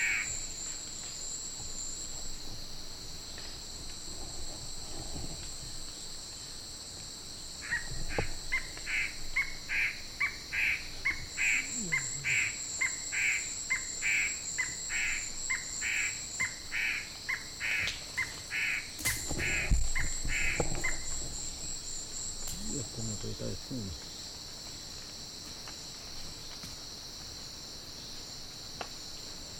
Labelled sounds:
Grey Antbird (Cercomacra cinerascens)